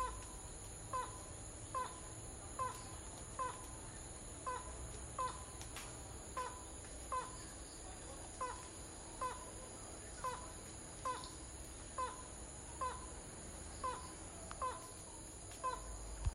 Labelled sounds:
Slaty-legged Crake (Rallina eurizonoides)
- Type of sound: call